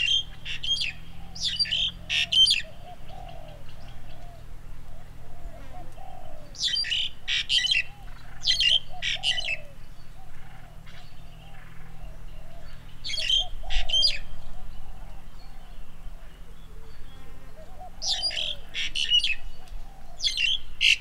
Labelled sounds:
Black-collared Starling (Gracupica nigricollis)
- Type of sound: song